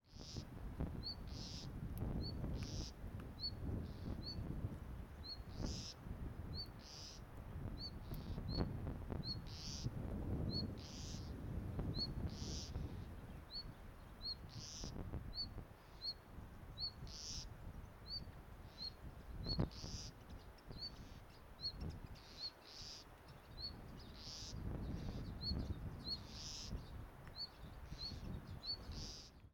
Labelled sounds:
Moussier's Redstart (Phoenicurus moussieri)
- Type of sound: alarm call, call
- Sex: female
- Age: adult
- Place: Ifentar, Province de Chtouka Ait Baha, Souss Massa, Morocco
- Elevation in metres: 10
- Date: 2023-04-15 09:00